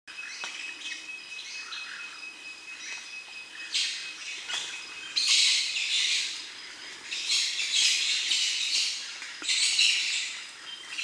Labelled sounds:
Maroon-bellied Parakeet (Pyrrhura frontalis)
- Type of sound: call
- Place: Boa Nova wet forest, Bahia, Brazil
- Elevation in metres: 800
- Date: 2002-07-24 08:13
- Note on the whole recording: humid forest - flock, perched